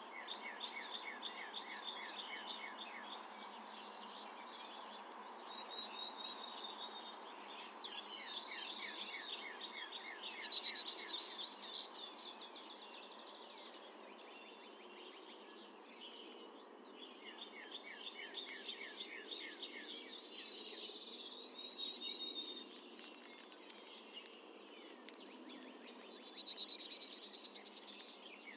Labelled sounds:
Prairie Warbler (Setophaga discolor)
- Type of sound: song